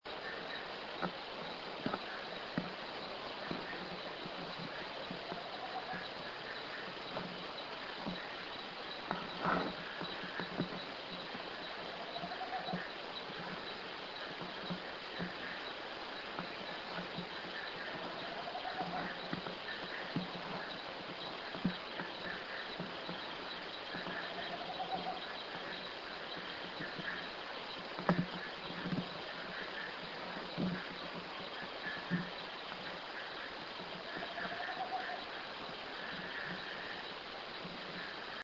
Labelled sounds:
Tropical Screech Owl (Megascops choliba)
- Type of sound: song
- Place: APA Capivari Monos, São Paulo, SP, Brazil
- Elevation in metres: 760
- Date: 2009-04-20 18:30